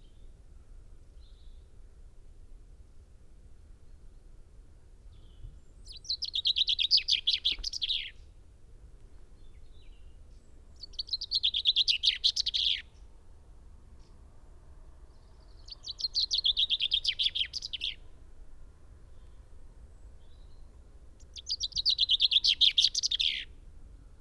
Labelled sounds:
Common Chaffinch (Fringilla coelebs)
- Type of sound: song